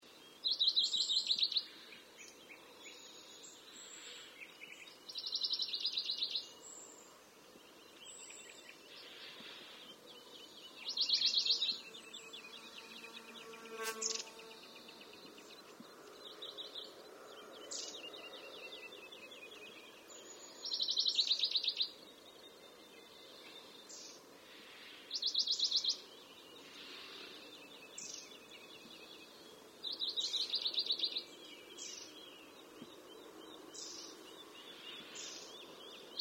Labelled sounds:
Western Bonelli's Warbler (Phylloscopus bonelli)
- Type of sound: song
- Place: El Bruc, Anoia, Catalunya, Spain
- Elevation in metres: 600
- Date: 2022-05-15 08:30
- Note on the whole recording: Usually the song is a repetition of a single note. In this case some strophes show two types of notes. Similar XC251962